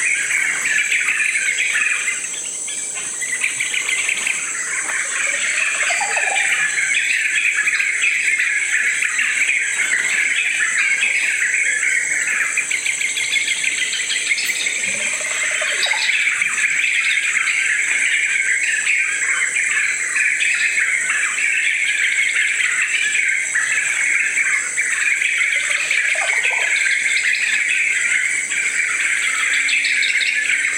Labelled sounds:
White-fronted Nunbird (Monasa morphoeus)
- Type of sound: call